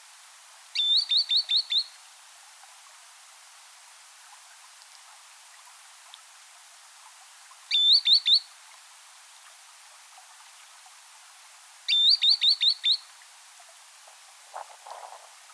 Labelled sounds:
Green Sandpiper (Tringa ochropus)
- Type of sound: call